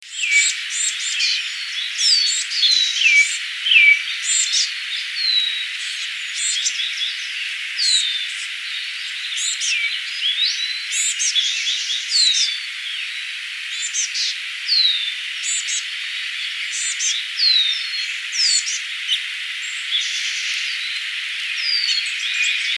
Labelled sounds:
Black-capped Chickadee (Poecile atricapillus)
- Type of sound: call
- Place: Willamette Bluff, North Portland, Multnomah County, Oregon, United States
- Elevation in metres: 50
- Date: 2020-06-19 10:34